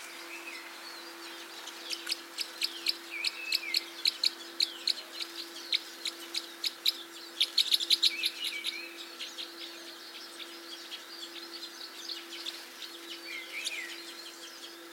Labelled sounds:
Red Crossbill (Loxia curvirostra)